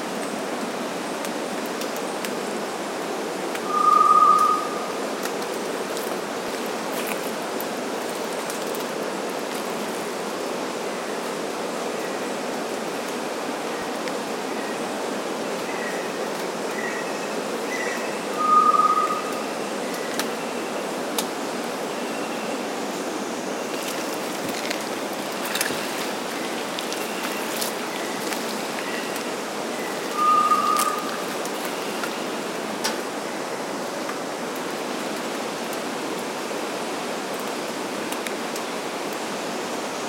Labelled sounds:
Grey Tinamou (Tinamus tao)
- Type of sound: song